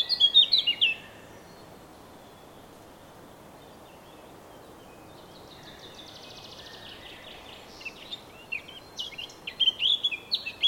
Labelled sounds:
Eurasian Blackcap (Sylvia atricapilla)